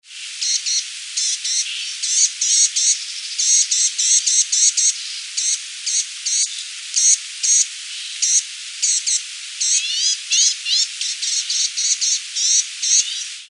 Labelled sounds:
Masked Gnatcatcher (Polioptila dumicola)
- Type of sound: song
- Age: juvenile
- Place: Lobos, Buenos Aires, Argentina
- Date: 1979-03-17